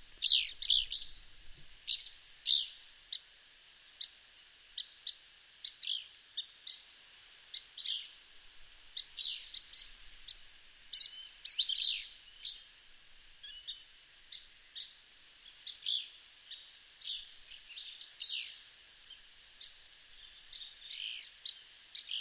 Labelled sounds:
Couch's Kingbird (Tyrannus couchii)
- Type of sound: song